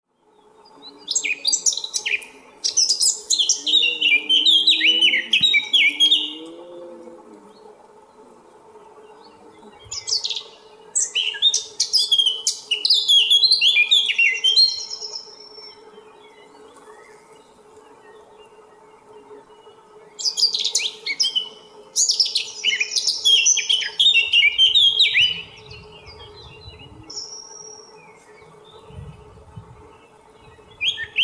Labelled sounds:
Eurasian Blackcap (Sylvia atricapilla)
- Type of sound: song
- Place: Vrelo Bosne, Sarajevo, Bosnia Herzegovina
- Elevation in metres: 500
- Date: 2018-06-10 15:00
- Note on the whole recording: Crnokapa grmuša